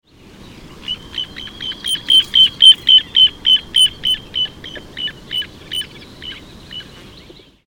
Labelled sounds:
Little Ringed Plover (Charadrius dubius)
- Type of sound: song
- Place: Västerviken Tullgarn, Trosa Municipality, Södermanlands län, Sweden
- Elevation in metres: 10
- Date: 2023-05-14 10:41